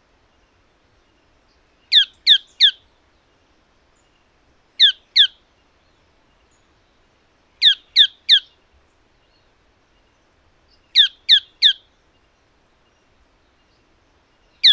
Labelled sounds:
Tschudi's Tapaculo (Scytalopus acutirostris)
- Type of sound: call